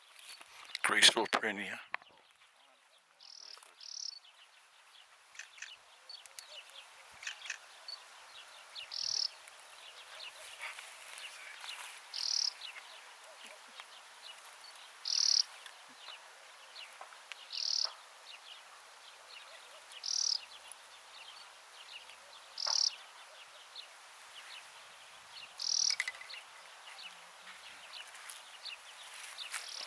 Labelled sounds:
Graceful Prinia (Prinia gracilis)
- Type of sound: call
- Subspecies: palaestinae
- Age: adult
- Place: Azraq Wetlands Reserve (near Azraq), Azraq Sub-District, Zarqa Governorate, Jordan
- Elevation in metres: 500
- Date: 2022-04-16 11:10
- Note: Calls from single individual in trees near wetlands